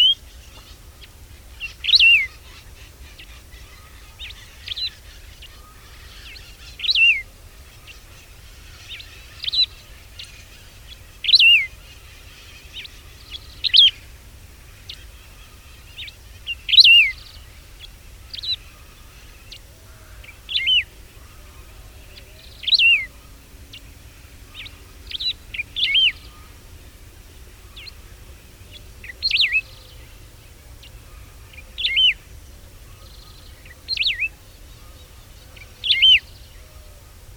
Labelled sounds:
Wedge-tailed Grass Finch (Emberizoides herbicola)
- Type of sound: song